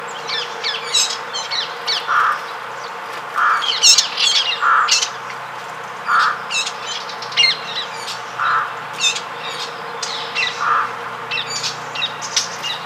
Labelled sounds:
Rook (Corvus frugilegus)
- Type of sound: call, flight call
- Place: Montpellier, Hérault, Occitanie, France
- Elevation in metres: 40
- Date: 2023-01-20 08:14